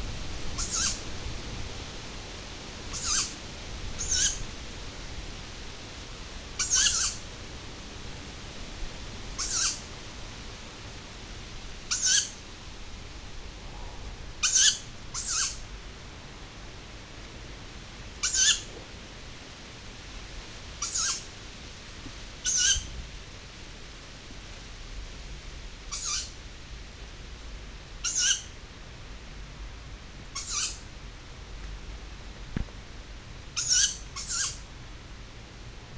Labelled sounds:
Tawny Owl (Strix aluco)
- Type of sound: begging call